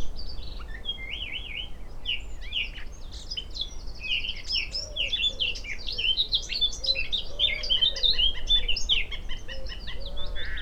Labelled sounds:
Eurasian Blackcap (Sylvia atricapilla)
- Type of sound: song